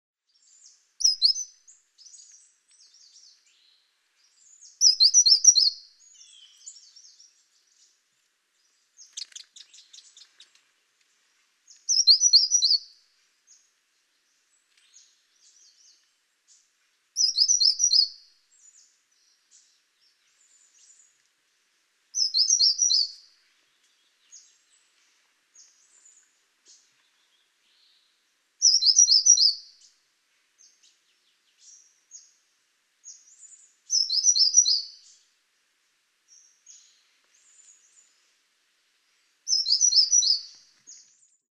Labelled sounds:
Grey-cheeked Warbler (Phylloscopus poliogenys)
- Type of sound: song
- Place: Eagle Nest, Bompu camp area, Arrunachal Pradesh, India
- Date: 2018-03-31 15:00